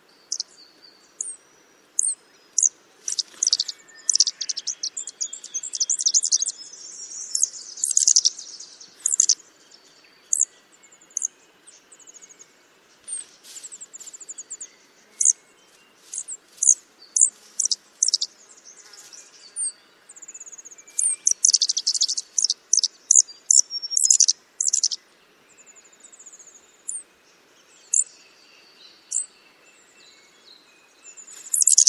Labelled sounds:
Superb Fairywren (Malurus cyaneus)
- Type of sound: Call and alarm call